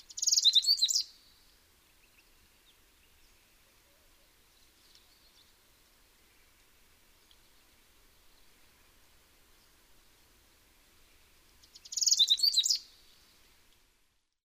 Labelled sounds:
Cinnamon-breasted Bunting (Emberiza tahapisi)
- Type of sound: song